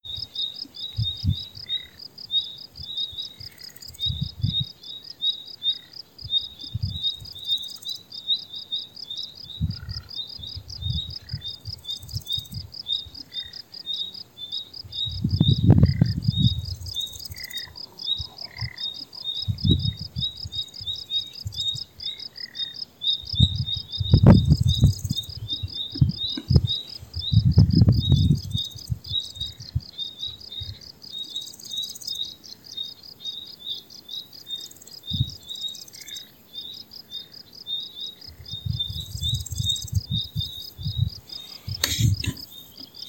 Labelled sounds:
Common Nightingale (Luscinia megarhynchos)
- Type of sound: call
- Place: Cuenca Alta del Manzanares (near Soto del Real), Madrid, Comunidad de Madrid, Spain
- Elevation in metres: 1100
- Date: 2020-06-10 10:30